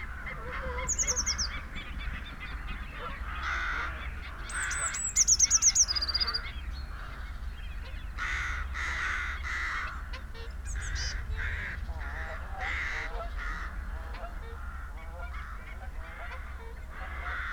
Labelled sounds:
Rook (Corvus frugilegus)